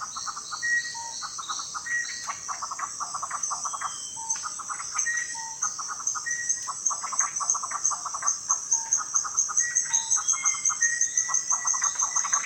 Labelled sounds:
Song Wren (Cyphorhinus phaeocephalus)